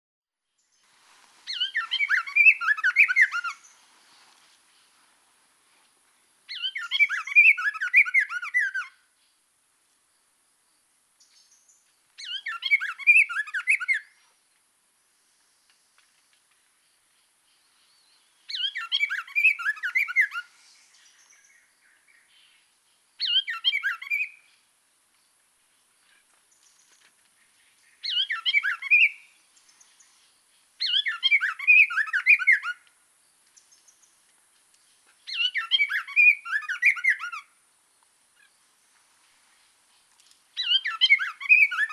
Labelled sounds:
African Hill Babbler (Sylvia abyssinica)
- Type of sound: song
- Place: Arusha National Park, Arusha, Tanzania
- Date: 2019-11-08 08:30